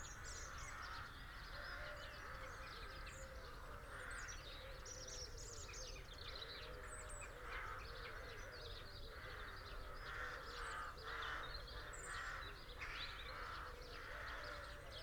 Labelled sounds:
Rook (Corvus frugilegus)